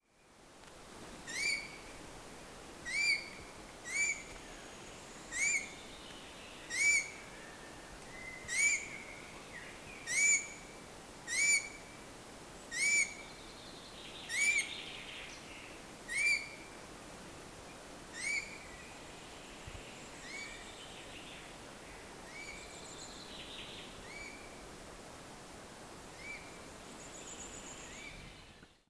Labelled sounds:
Azores Bullfinch (Pyrrhula murina)
- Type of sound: call
- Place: Azores, Portugal
- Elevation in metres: 600
- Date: 2015-07-05 14:00